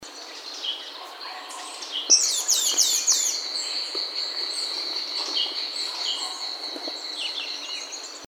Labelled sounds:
Nuthatch Vanga (Hypositta corallirostris)
- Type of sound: call?
- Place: Mantadia trail, Mantadia NP, Toamasina Prov., Madagascar
- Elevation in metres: 980
- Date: 2008-11-30 08:20
- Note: Response to playback. Male